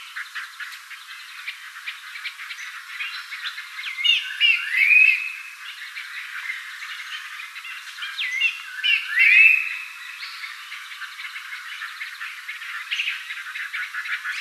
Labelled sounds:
Tanzanian Illadopsis (Illadopsis distans)
- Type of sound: song